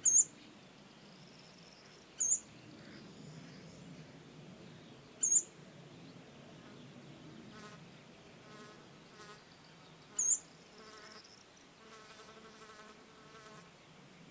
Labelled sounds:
Eurasian Hoopoe (Upupa epops)
- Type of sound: begging call